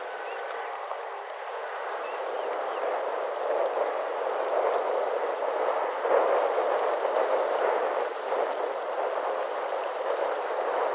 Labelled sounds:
Mute Swan (Cygnus olor)
- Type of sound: call
- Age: juvenile
- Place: Kearny, Bergen County, New Jersey, United States
- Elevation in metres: 0
- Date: 2020-08-21 08:30
- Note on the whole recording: Brackish marsh, two juvenile swans with adult. Quiet whoop sound coming from juvenile's